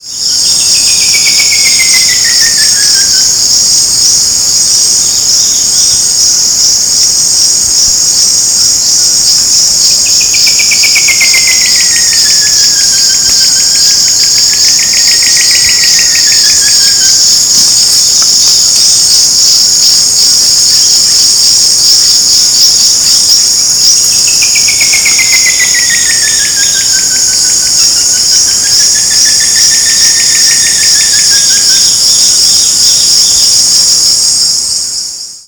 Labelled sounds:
Elegant Woodcreeper (Xiphorhynchus elegans)
- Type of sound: song
- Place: Shiripuno Lodge & Shiripuno Research Center, Ecuador
- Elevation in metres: 280
- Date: 2018-09-20 14:00